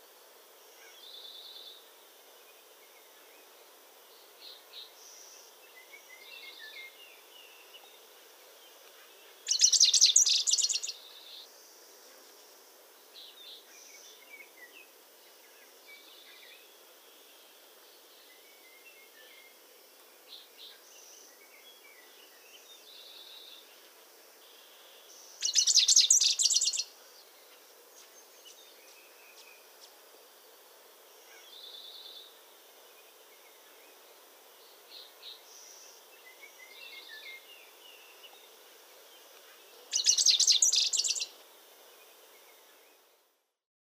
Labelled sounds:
Rufous-crowned Sparrow (Aimophila ruficeps)
- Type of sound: song